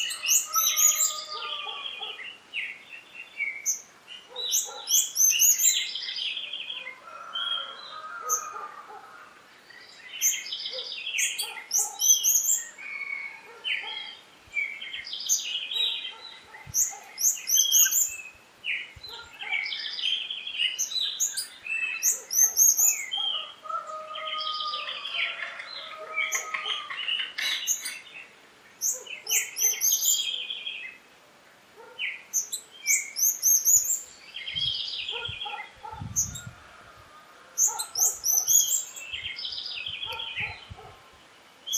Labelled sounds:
Crowned Slaty Flycatcher (Griseotyrannus aurantioatrocristatus)
- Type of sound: song